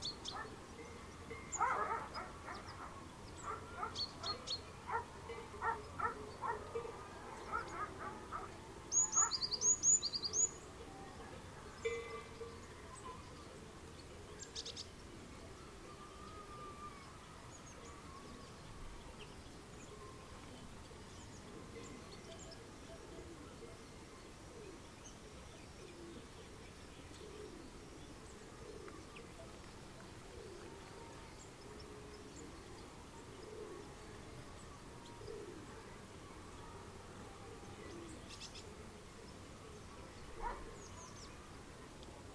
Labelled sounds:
Eurasian Blue Tit (Cyanistes caeruleus)